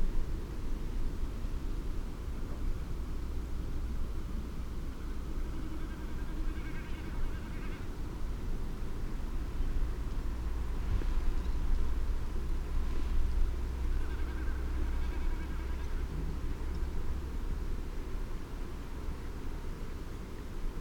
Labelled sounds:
Common Snipe (Gallinago gallinago)
- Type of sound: song